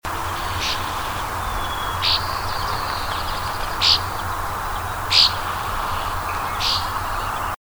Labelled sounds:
Northern Rough-winged Swallow (Stelgidopteryx serripennis)
- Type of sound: adult bird in flight. Recorded on a Marantz PMD661 recorder using a Sennheiser ME66 microphone. playback-used:no